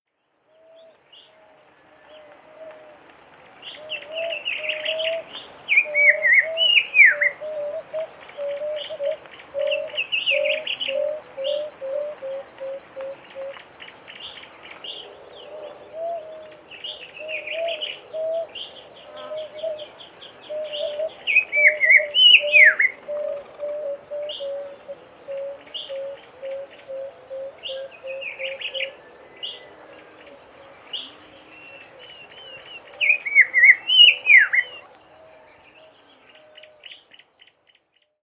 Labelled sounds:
Black-crowned Tchagra (Tchagra senegalus)
- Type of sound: song
- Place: Kombo South, West Coast Region, Gambia
- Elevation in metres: 10
- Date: 2018-10-19 08:37